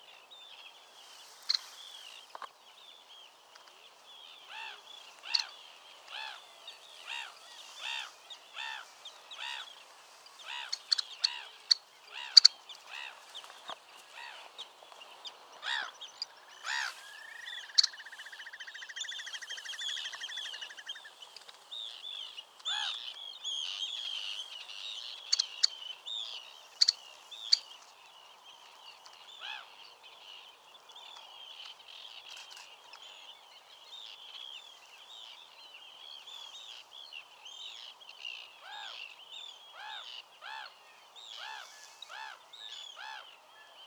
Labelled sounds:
Red-necked Phalarope (Phalaropus lobatus)
- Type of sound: flight call
- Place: Arnarstapi, Western Region, Iceland
- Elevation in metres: 10
- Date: 2018-07-14 11:00